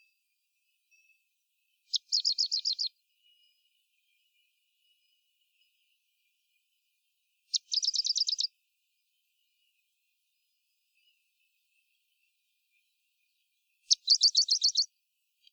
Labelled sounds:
Tickell's Leaf Warbler (Phylloscopus affinis)
- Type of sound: song